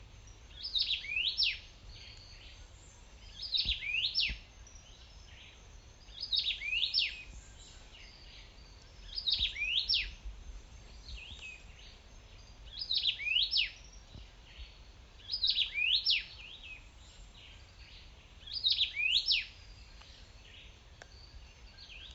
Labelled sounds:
Puerto Rican Vireo (Vireo latimeri)
- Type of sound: song